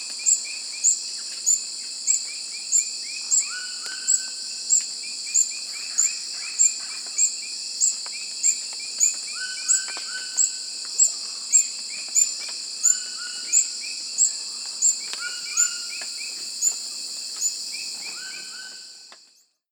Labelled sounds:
Needle-billed Hermit (Phaethornis philippii)
- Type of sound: song
- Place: Reserva Natural Palmarí, Rio Javarí, AM, Brazil
- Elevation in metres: 80
- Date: 2018-10-23 08:30